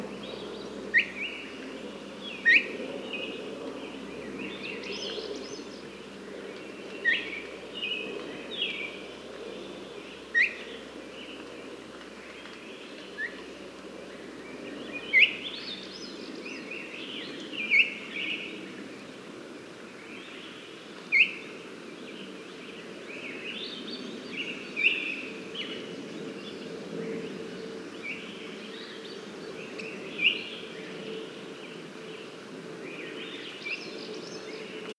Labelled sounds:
Swainson's Thrush (Catharus ustulatus)
- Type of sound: call
- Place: Widgeon Creek, Canada
- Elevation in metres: 10
- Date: 2019-06-24 13:00